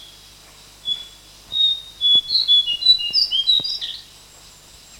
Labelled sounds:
Lesser Shortwing (Brachypteryx leucophris)
- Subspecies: wrayi
- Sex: male
- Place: Maxwell Trail, Fraser's Hill, Malaysia
- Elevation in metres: 1200
- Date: 1988-04-06 10:40